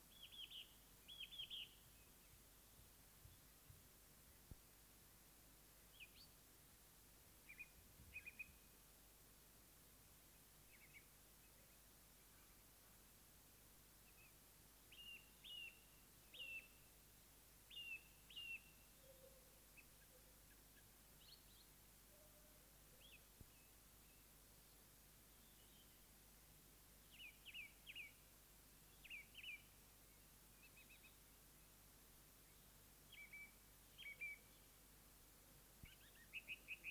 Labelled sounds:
Song Thrush (Turdus philomelos)
- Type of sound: song